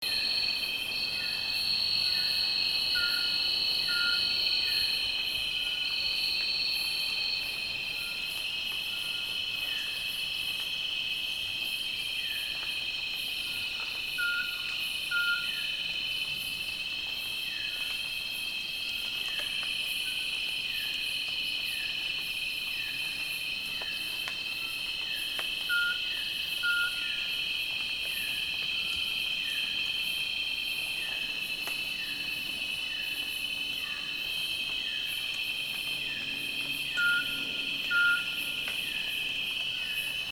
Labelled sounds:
Mountain Scops Owl (Otus spilocephalus)
- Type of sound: song
- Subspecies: vulpes
- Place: Bukit Fraser, border of Pahang and Selangor, Malaysia
- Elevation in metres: 1250
- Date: 2010-03-12 21:00